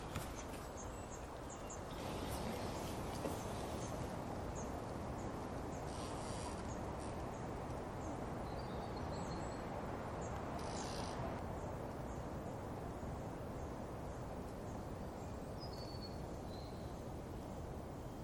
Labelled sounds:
Hawfinch (Coccothraustes coccothraustes)
- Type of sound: call
- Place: Region Hannover (near Uetze), Niedersachsen, Germany
- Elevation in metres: 70
- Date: 2021-05-22 14:36